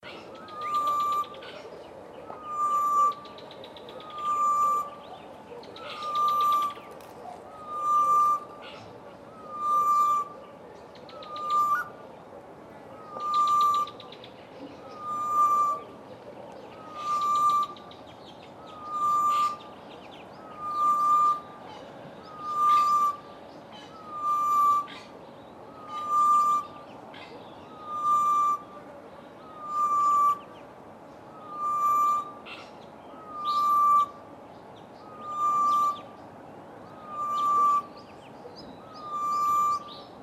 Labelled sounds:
Grey-headed Bushshrike (Malaconotus blanchoti)
- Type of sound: call
- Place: Grahamstown, Western District, Eastern Cape, South Africa
- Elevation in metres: 600
- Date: 2017-01-31 08:00
- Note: Bird seen and heard calling from a large tree in a suburban garden in the early morning in summer